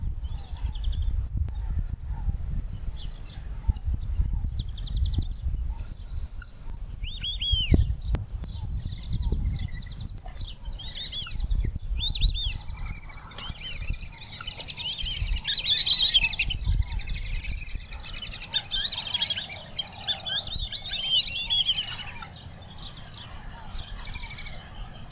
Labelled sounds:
Black-bellied Whistling Duck (Dendrocygna autumnalis)
- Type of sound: call, song
- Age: adult
- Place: Setor Samambaia, mata seca, perto da UFG-Agronomia, Goiânia-Goiás, Brazil
- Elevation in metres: 750
- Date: 2021-01-21 9:14